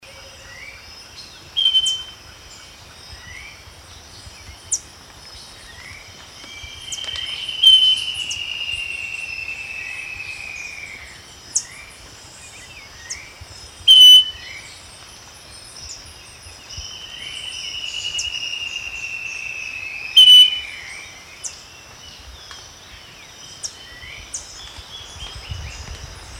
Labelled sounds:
Black-eared Fairy (Heliothryx auritus)
- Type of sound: call
- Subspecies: auritus
- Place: Zamora-Chinchipe: 1-2 km W Shaimi, Nangaritza Valley, Ecuador
- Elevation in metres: 930
- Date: 2007-03-31 06:40